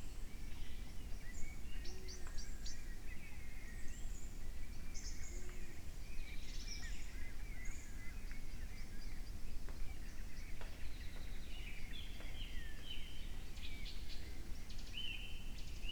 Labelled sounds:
Long-eared Owl (Asio otus)
- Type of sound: song